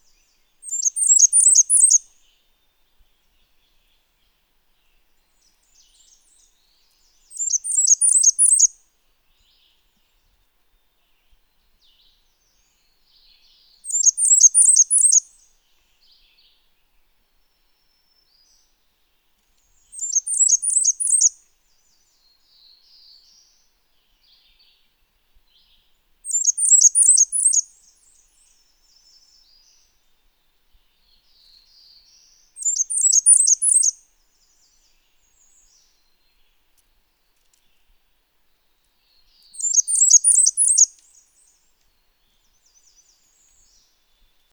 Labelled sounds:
Blackburnian Warbler (Setophaga fusca)
- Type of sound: song